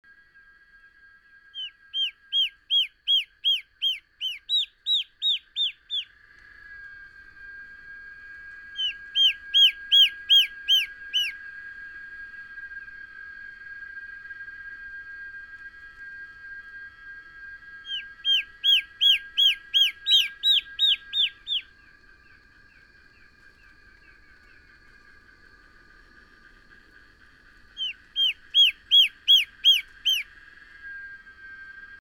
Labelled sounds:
Slender Antbird (Rhopornis ardesiacus)
- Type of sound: song
- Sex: female, male
- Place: Boa Nova, BA - dry forest, Brazil
- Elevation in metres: 650
- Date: 2001-11-07 14:06
- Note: mata de cipó